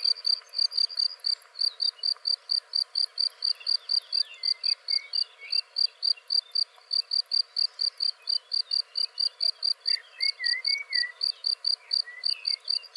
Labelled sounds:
Field Cricket (Gryllus campestris)
- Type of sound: song